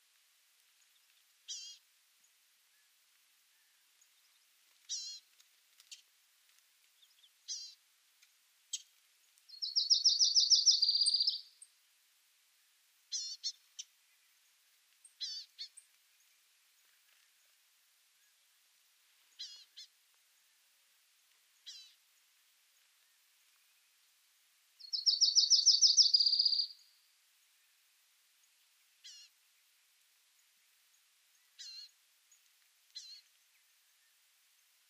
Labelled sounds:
Lucy's Warbler (Leiothlypis luciae)
- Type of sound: song